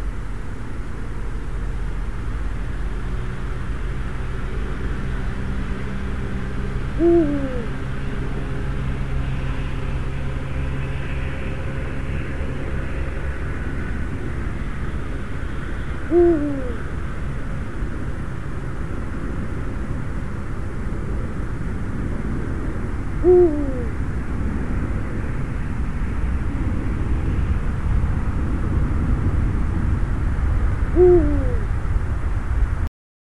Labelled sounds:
Eurasian Eagle-Owl (Bubo bubo)
- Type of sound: song